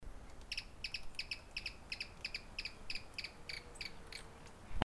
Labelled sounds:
Pearly-vented Tody-Tyrant (Hemitriccus margaritaceiventer)
- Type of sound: song
- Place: Estancia El Matrero, Colonia La Brava, San Javier;, Santa Fe, Argentina
- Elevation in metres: 40
- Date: 2011-08-16 17:00